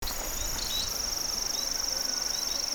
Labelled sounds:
White-rumped Munia (Lonchura striata)
- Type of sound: flight call
- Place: Huang Sha, (near He Cun, Wuyuan) Jiangxi, China
- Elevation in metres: 190
- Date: 2010-10-04 12:00